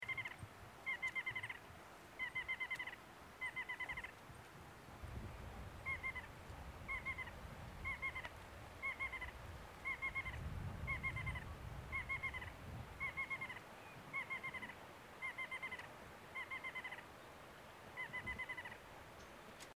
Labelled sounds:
Unicolored Tapaculo (Scytalopus unicolor)
- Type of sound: song
- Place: Cajamarca, Cajamarca, Peru
- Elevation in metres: 2900
- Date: 2018-10-06 15:00